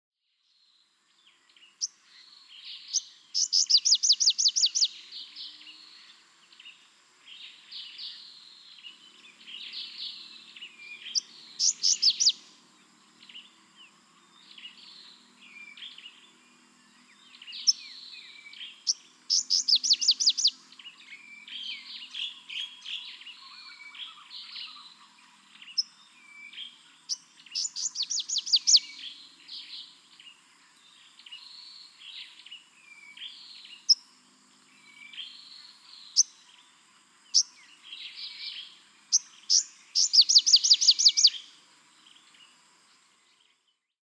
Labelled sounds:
Olive-backed Sunbird (Cinnyris jugularis)
- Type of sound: song
- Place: Kuala Selangor, Selangor, Malaysia
- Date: 2014-06-08 17:00
- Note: Male bird